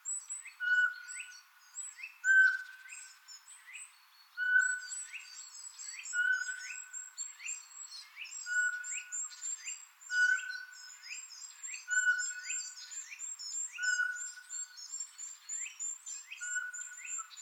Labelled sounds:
Eurasian Pygmy Owl (Glaucidium passerinum)
- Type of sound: song